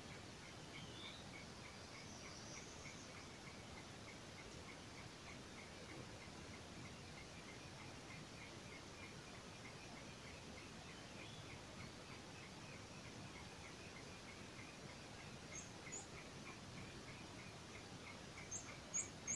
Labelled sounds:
Blackish Tapaculo (Scytalopus latrans)
- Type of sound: song